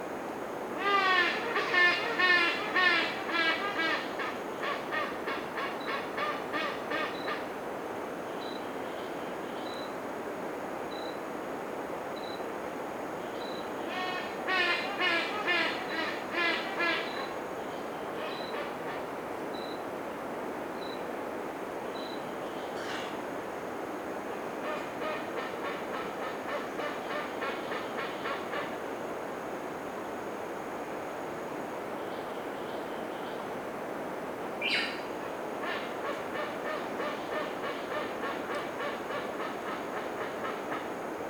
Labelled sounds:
Silvery-cheeked Hornbill (Bycanistes brevis)
- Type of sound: call
- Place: Funo camp, Chita Forest, southern Udzungwa Scarp, Tanzania
- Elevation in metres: 896
- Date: 2019-07-05 06:37